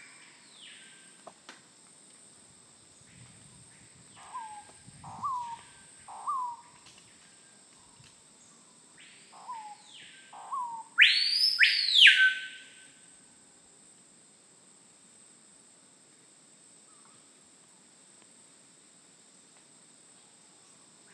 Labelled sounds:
Screaming Piha (Lipaugus vociferans)
- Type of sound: song